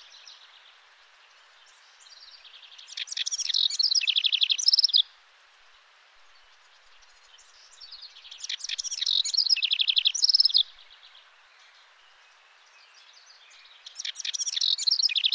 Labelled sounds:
House Wren (Troglodytes aedon)
- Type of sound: song